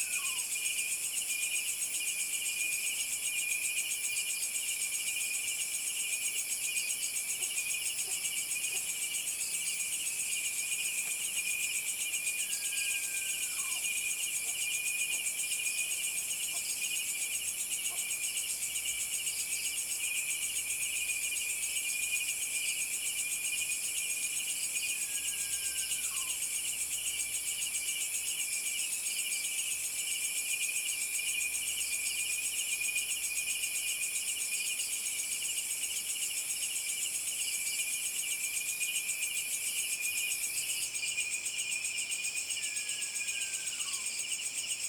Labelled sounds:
Palawan Frogmouth (Batrachostomus chaseni)